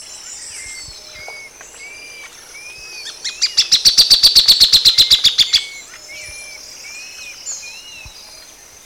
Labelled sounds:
Plain Thornbird (Phacellodomus inornatus)
- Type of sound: song
- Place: Caño Colorado, Monagas, Venezuela
- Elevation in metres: 0
- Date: 1994-03-05
- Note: ID certainty 100%. (Archiv. tape 8 side A track 34 seq. A)